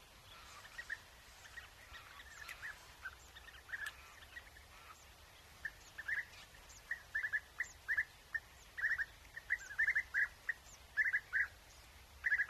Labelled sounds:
European Bee-eater (Merops apiaster)